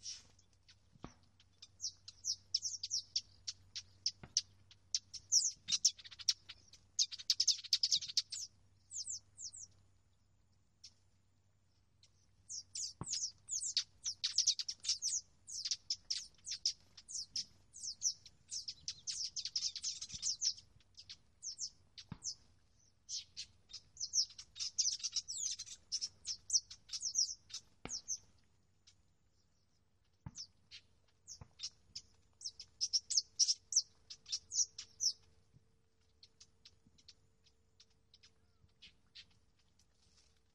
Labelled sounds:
Black-headed Weaver (Ploceus melanocephalus)